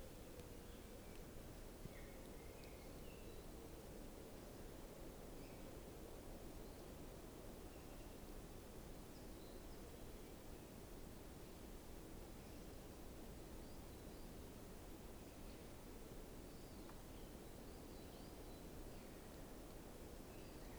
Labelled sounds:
Black Woodpecker (Dryocopus martius)